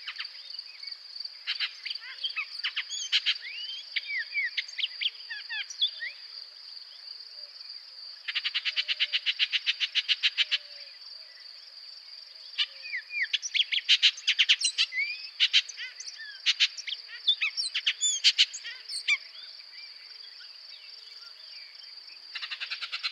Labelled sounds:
Bullock's Oriole (Icterus bullockii)